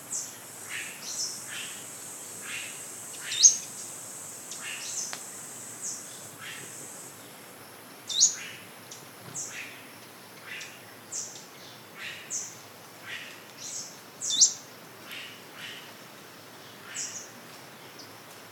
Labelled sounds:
Plain Xenops (Xenops minutus)
- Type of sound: call